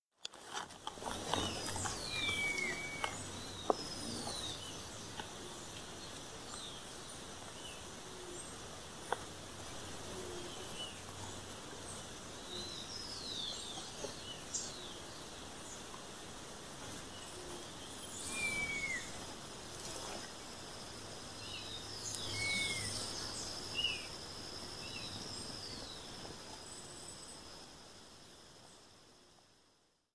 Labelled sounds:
Scaled Fruiteater (Ampelioides tschudii)
- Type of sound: song
- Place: Vereda La Linea, Apia, Risaralda, Colombia
- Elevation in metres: 2100
- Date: 2016-03-13 06:30
- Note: muy activo